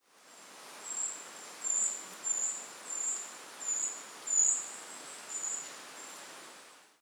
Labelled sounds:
Eurasian Treecreeper (Certhia familiaris)
- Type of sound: call
- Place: Saint-Martin-Lys, Aude, Occitanie, France
- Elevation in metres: 850
- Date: 2020-07-04 15:50